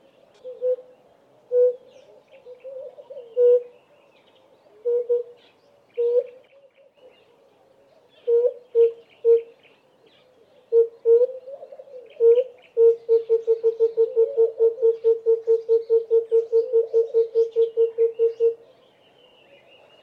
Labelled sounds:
Tambourine Dove (Turtur tympanistria)
- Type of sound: call
- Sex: male
- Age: adult
- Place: 12 Willeton Road (near Makhanda), Western District, Eastern Cape, South Africa
- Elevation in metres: 600
- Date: 2021-10-25 07:30